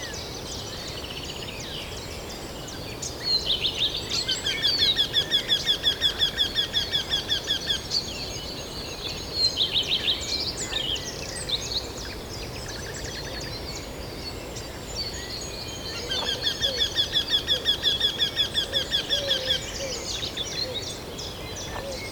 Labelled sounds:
Eurasian Wryneck (Jynx torquilla)
- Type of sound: song